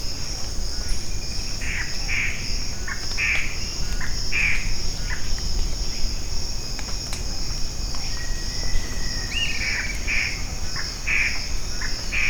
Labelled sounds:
Grey Antbird (Cercomacra cinerascens)
- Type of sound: song
- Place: CICRA, PE, Peru
- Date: 2007-07-12 08:03
- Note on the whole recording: Habitat: Vine tangles in secondary forest. Weather: Warm, windy. Perch height: 15m. Distance to observer: 10m. Id-ed by: Sight+Voice. Sex of main vocalizer: M. Number vocalizing: 1